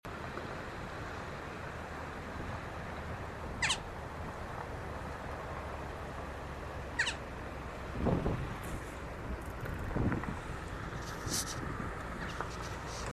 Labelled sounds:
Western Jackdaw (Coloeus monedula)
- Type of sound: flight call
- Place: Praia do Amado, Aljezur, Faro, Portugal
- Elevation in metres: 0
- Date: 2018-08-25 18:38